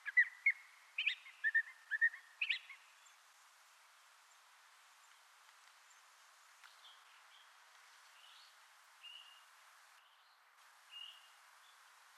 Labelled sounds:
California Thrasher (Toxostoma redivivum)
- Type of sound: song